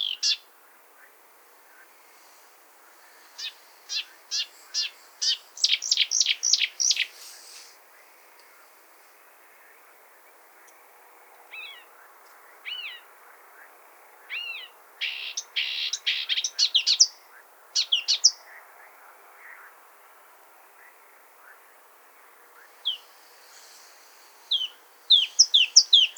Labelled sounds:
Marsh Warbler (Acrocephalus palustris)